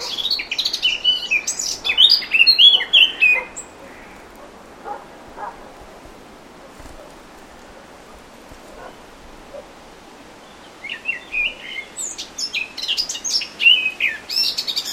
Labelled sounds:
Eurasian Blackcap (Sylvia atricapilla)
- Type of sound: song